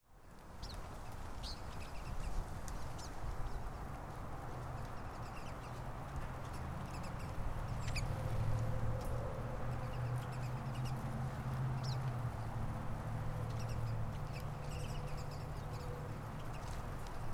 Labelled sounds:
Pine Siskin (Spinus pinus)
- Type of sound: alarm call, call, song
- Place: Lacey Township, Ocean County, New Jersey, United States
- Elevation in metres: 10
- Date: 2018-12-25 10:00